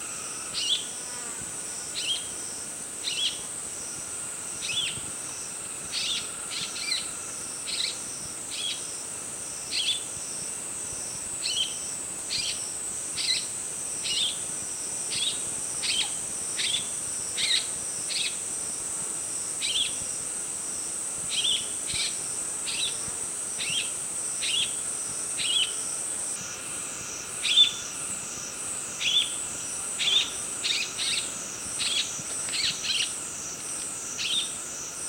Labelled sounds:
Large Cuckooshrike (Coracina macei)
- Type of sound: call
- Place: Peninsular Malaysia (near Tanah Rata), Pahang, Malaysia
- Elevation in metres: 1800
- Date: 1984-07-30 12:30
- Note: Two birds perched on upper branches at edge of montane forest on Gunung Brinchang